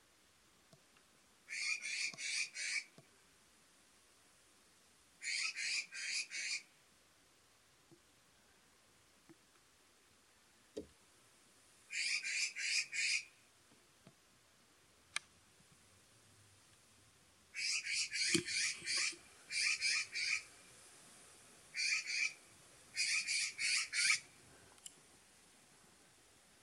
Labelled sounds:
Asir Magpie (Pica asirensis)
- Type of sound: call
- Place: Bihan, Abha, Aseer Province, Saudi Arabia
- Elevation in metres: 2700
- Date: 2020-01-11 08:30